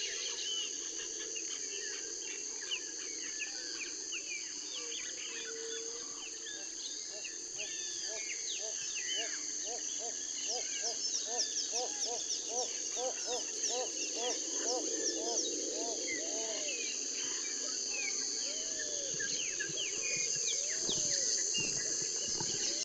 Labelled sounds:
Rufescent Tiger Heron (Tigrisoma lineatum)
- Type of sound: call